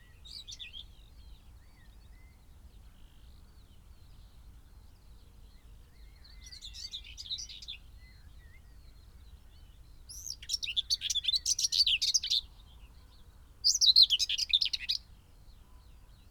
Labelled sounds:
Common Whitethroat (Curruca communis)
- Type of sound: song